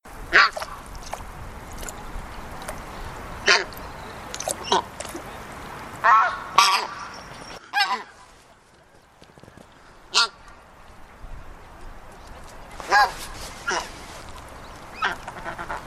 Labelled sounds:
Pink-footed Goose (Anser brachyrhynchus)
- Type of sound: call
- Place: Paimpol, Côtes-d'Armor, Bretagne, France
- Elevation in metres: 10
- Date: 2021-01-19 11:00
- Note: Little shy among the feral Greylag geese